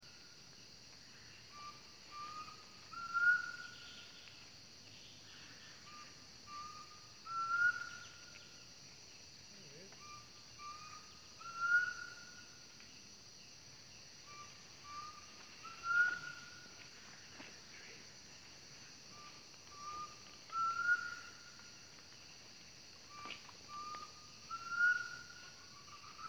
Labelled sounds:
Black Cuckoo (Cuculus clamosus)
- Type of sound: song
- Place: Kakamega National Park, Kakamega, Kenya
- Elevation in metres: 1600
- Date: 2020-02-29 19:00